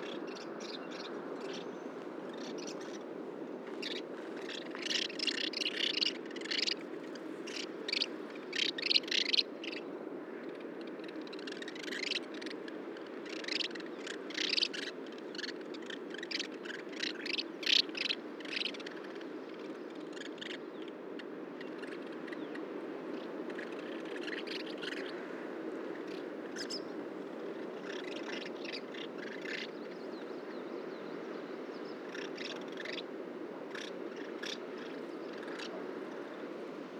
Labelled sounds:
Siberian House Martin (Delichon lagopodum)
- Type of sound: call